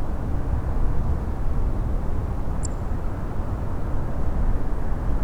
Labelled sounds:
Song Thrush (Turdus philomelos)
- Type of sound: nocturnal flight call
- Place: Fléron, Liège, Wallonie, Belgium
- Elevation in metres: 200
- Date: 2024-03-18 23:52